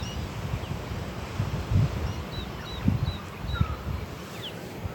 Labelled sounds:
Gouldian Finch (Chloebia gouldiae)
- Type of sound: call
- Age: adult
- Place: Tiwi, City of Darwin, Northern Territory, Australia
- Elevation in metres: 10
- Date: 2022-10-03 07:10